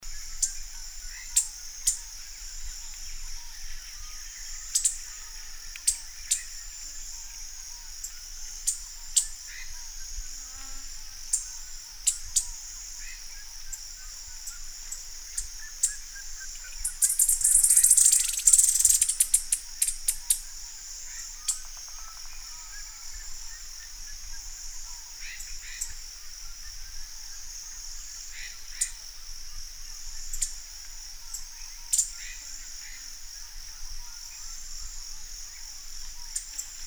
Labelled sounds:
Hooded Tanager (Nemosia pileata)
- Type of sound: canto
- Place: Área 3 - Consultoria Terracal, Guadalupe-PI, Piauí, Brazil
- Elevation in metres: 180
- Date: 2015-03-16 06:10
- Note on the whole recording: remarks:3 indivíduos; habitat:Cerrado/Caatinga; recorder:Sony PCM-M10; microphone:Sennheiser ME-066; volume setting:5.; weather:Ensolarado